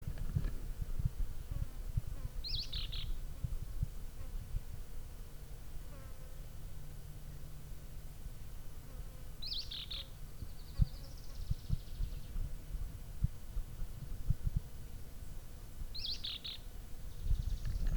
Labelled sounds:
Caribbean Elaenia (Elaenia martinica)
- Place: Bosque Estatal Guanica, Puerto Rico
- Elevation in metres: 150
- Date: 2012-03-29 9:30
- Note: Bird not seen well, presumably this species. Any suggestions on sound type welcome